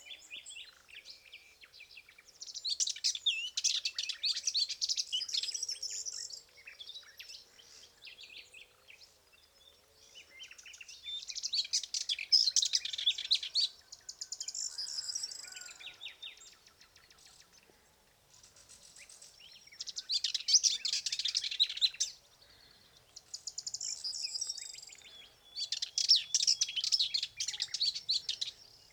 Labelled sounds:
Eastern Subalpine Warbler (Curruca cantillans)
- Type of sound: song